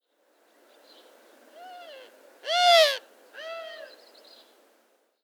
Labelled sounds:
Eurasian Collared Dove (Streptopelia decaocto)
- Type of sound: flight call
- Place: Tychy Hetmańska (near Tychy), Tychy, śląskie, Poland
- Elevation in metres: 260
- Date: 2020-04-12 06:28